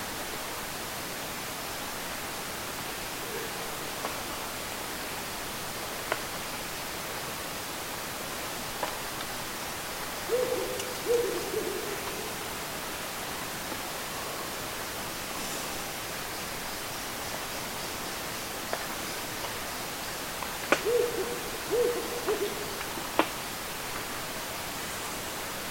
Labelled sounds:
African Wood Owl (Strix woodfordii)
- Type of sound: call